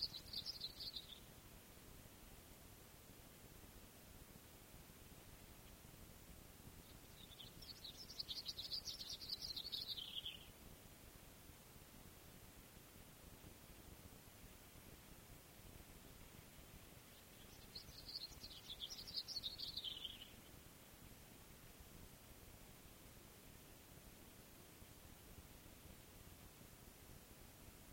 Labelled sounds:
Cape Grassbird (Sphenoeacus afer)
- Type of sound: song